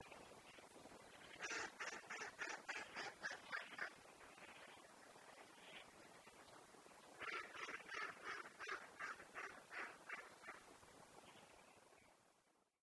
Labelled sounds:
Mallard (Anas platyrhynchos)
- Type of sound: call
- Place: La Faute-sur-Mer, Vendée, Pays de la Loire, France
- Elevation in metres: 0
- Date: 2021-01-03 09:00